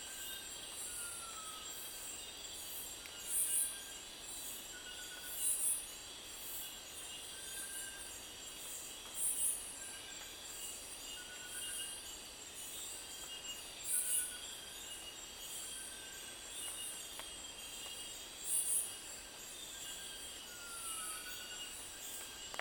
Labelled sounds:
Bornean Frogmouth (Batrachostomus mixtus)
- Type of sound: call
- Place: Paya Maga, Sarawak, Borneo, Malaysia
- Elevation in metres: 870
- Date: 2018-05-04 20:00